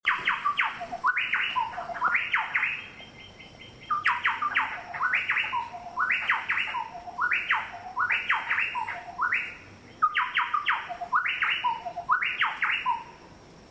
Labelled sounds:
Chowchilla (Orthonyx spaldingii)
- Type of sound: call
- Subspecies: spaldingii
- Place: Cassowary House, Kuranda, Queensland, Australia
- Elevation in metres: 360
- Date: 2013-12-20 07:00
- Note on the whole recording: This group had been calling for over 30 minutes, I think there are two adjacent territories and they were interacting along the boundary